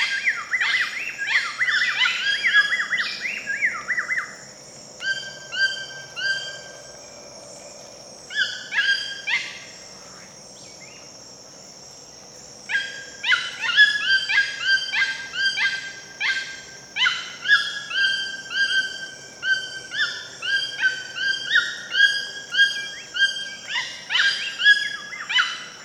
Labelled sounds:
White-throated Toucan (Ramphastos tucanus)
- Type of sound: canto